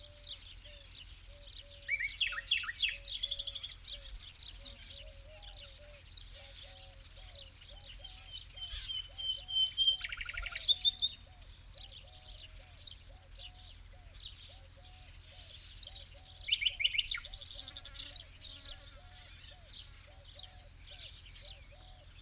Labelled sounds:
Common Nightingale (Luscinia megarhynchos)
- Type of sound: song